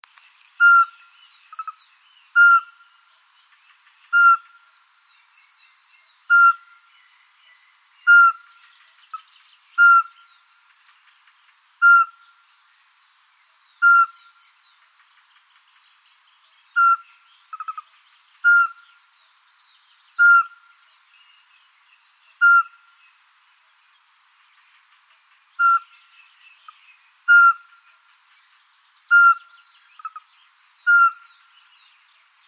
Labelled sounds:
Eurasian Pygmy Owl (Glaucidium passerinum)
- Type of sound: song
- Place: Habkern, Interlaken, Bern, Switzerland
- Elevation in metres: 1600
- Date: 2015-05-18 08:30